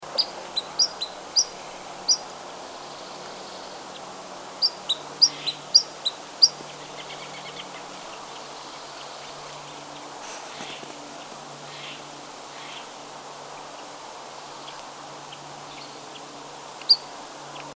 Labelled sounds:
Pygmy Nuthatch (Sitta pygmaea)
- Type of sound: call
- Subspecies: melanotis
- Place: Genesee Mountain Park, Jefferson County, Colorado, United States
- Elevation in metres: 2500
- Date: 2015-04-27 06:56